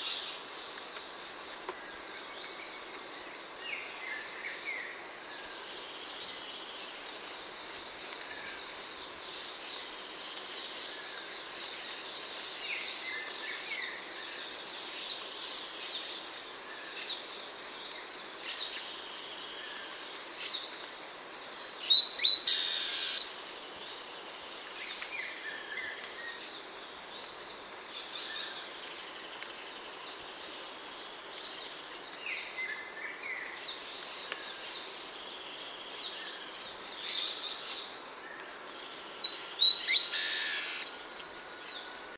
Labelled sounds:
Ochre-rumped Antbird (Drymophila ochropyga)
- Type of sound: ST2 female song